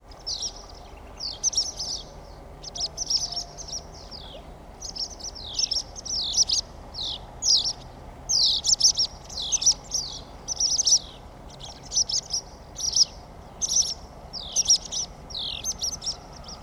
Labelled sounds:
Barn Swallow (Hirundo rustica)
- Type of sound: alarm call
- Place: Holmsund, Västerbottens län, Sweden
- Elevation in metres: 0
- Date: 2018-07-03 12:00
- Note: Attacking a Magpie